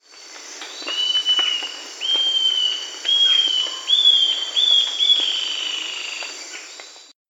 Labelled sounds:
Yellow-billed Jacamar (Galbula albirostris)
- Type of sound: song
- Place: BDFFP, Amazonas state, Brazil
- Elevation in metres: 110